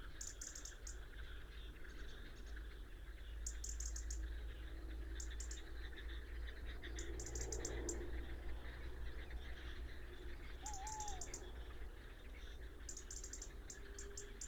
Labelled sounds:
Red-legged Partridge (Alectoris rufa)